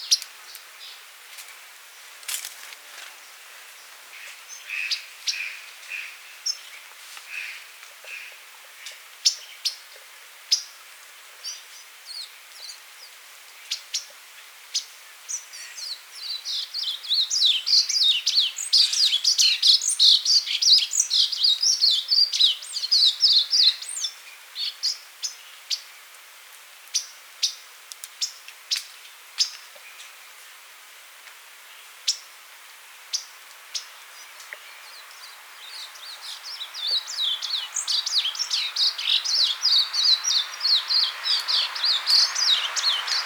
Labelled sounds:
Rose-bellied Bunting (Passerina rositae)
- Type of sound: song